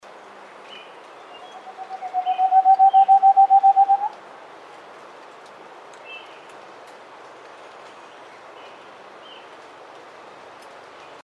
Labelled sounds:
Moustached Antpitta (Grallaria alleni)
- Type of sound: song
- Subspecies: alleni
- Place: Otun Quimbaya (El Cedral), Colombia
- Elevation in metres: 2100
- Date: 2014-03-14